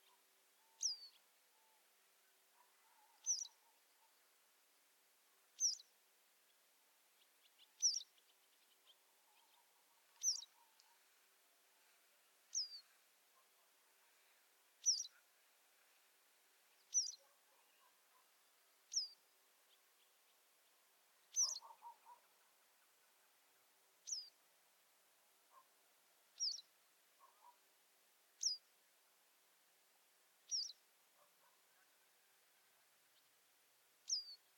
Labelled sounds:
Western Yellow Wagtail (Motacilla flava)
- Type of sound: alarm call